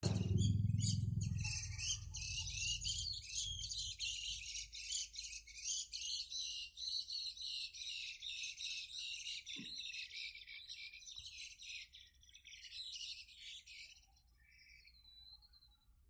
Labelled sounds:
Rufous Babbler (Argya subrufa)
- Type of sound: aberrant, call
- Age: adult
- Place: Karnataka, India
- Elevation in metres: 22
- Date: 2018-08-03 17:30